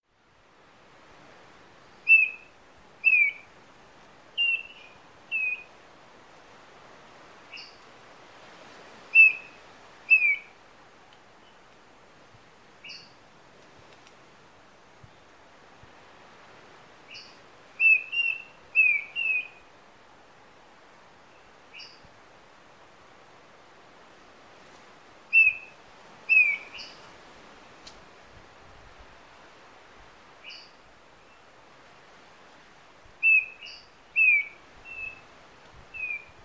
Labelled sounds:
Chestnut-backed Antbird (Poliocrania exsul)
- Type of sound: song
- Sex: female, male
- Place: Bahía Drake, Provincia de Puntarenas, Costa Rica
- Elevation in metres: 20
- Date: 2020-01-19 06:00
- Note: pair foraging together